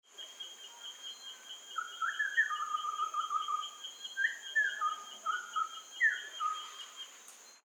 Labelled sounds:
Yellow-throated Nicator (Nicator vireo)
- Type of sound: song
- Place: Kirimia, Semuliki National Park, Bundibugyo, Western Region, Uganda
- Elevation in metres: 700
- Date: 2015-03-07 09:22